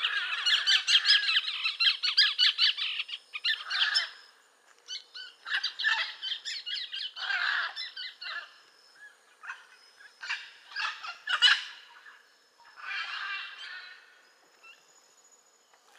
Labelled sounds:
Rusty-backed Spinetail (Cranioleuca vulpina)